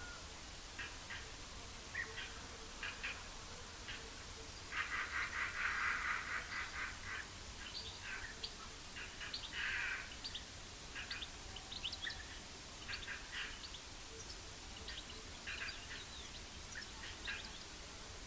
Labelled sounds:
European Roller (Coracias garrulus)
- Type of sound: call